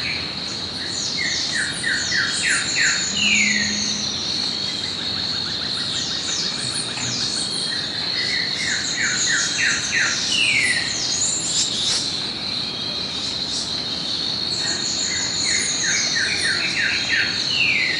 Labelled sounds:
Amazonian Umbrellabird (Cephalopterus ornatus)
- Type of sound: song